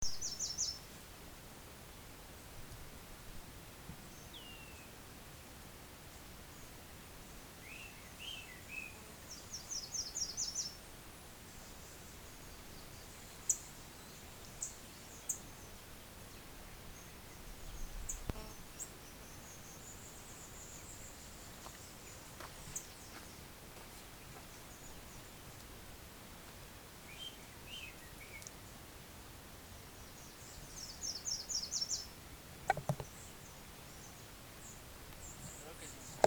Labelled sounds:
Slate-throated Whitestart (Myioborus miniatus)
- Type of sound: call
- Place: Reserva La Romera, Sabaneta, Antioquia, Colombia
- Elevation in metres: 1900
- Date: 2014-02-23 09:49